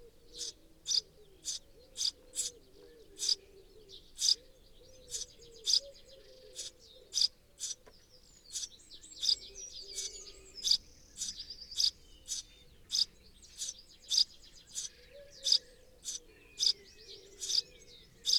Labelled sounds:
Eurasian Tree Sparrow (Passer montanus)
- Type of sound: call